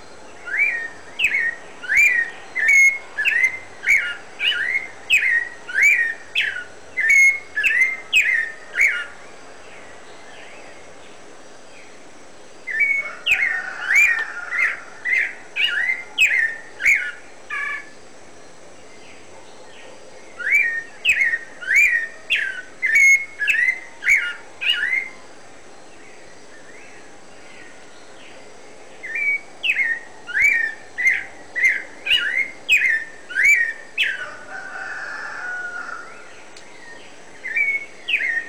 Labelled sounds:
Spectacled Thrush (Turdus nudigenis)
- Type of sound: song